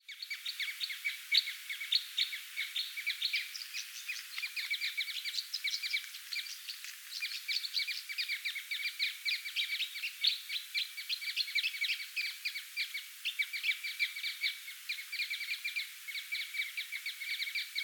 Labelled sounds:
Red Crossbill (Loxia curvirostra)
- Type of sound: call, flock
- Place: Meiko, Kirkkonummi, Uusimaa, Finland
- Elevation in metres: 50
- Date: 2019-07-14 18:00